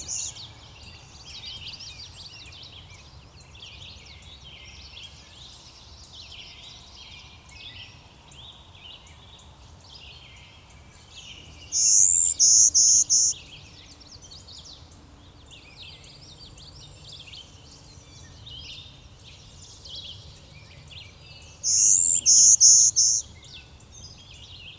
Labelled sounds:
Golden-winged Warbler (Vermivora chrysoptera)
- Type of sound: song